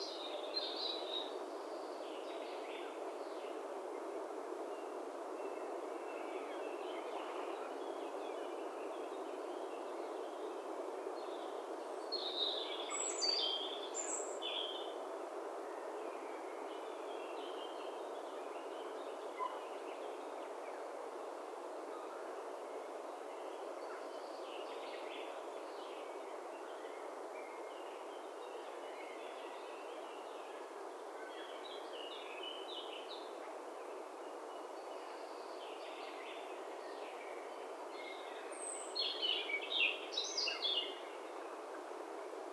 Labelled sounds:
European Robin (Erithacus rubecula)
- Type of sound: song